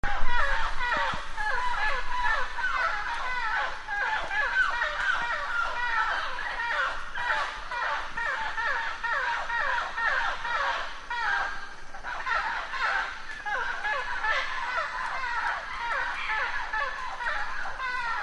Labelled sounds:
Red-throated Caracara (Ibycter americanus)
- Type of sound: call
- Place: Cristalino Jungle Lodge, MT, Brazil
- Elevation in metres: 260
- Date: 2011-09-18 06:55
- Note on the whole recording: Raucous chorus from same (likely) individuals as XC129789. Habitat is terra firme forest